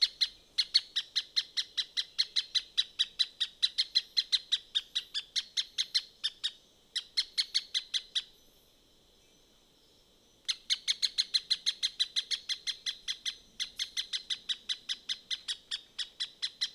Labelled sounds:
Striated Softtail (Thripophaga macroura)
- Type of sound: call